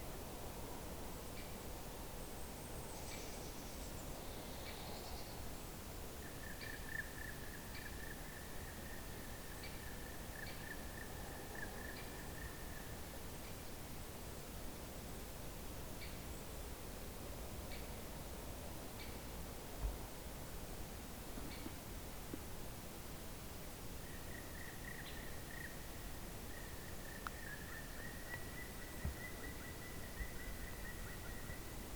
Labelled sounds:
Eurasian Three-toed Woodpecker (Picoides tridactylus)
- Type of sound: call